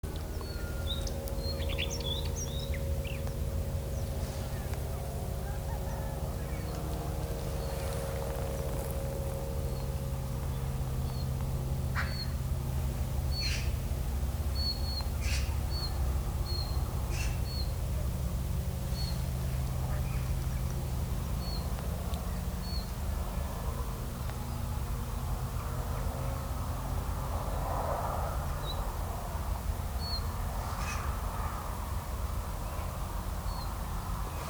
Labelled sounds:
Common Redstart (Phoenicurus phoenicurus)
- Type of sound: call, song
- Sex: male
- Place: Khromtau District, Aktobe, Kazakhstan
- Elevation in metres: 260
- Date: 2014-04-28 09:00